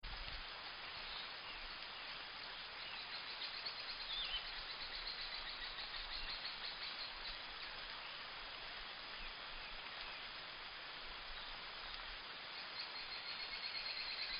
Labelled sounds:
Black-banded Woodcreeper (Dendrocolaptes picumnus)
- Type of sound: call
- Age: adult
- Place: Apía, Risaralda, Colombia
- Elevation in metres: 1900
- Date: 2020-08-05 13:30